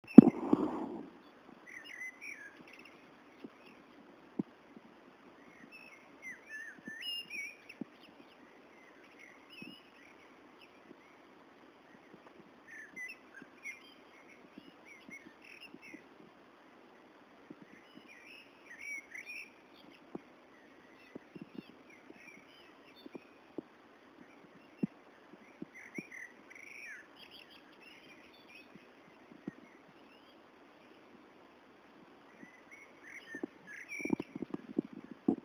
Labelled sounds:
Common Blackbird (Turdus merula)
- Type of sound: song
- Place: Spree-Neiße (near Tschernitz), Brandenburg, Germany
- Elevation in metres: 130
- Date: 2015-05-22 21:00